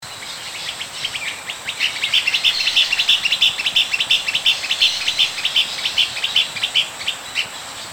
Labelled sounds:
Yellow Tyrannulet (Capsiempis flaveola)
- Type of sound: call
- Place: Amazonia Lodge, Alto Madre de Dios, Peru
- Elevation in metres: 500
- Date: 2004-08-23